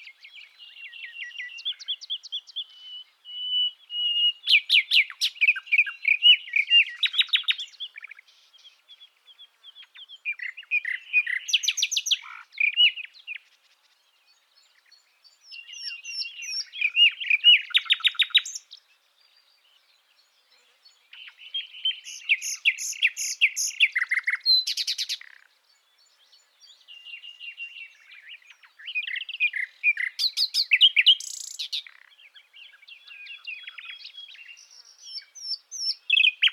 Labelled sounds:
Common Nightingale (Luscinia megarhynchos)
- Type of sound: song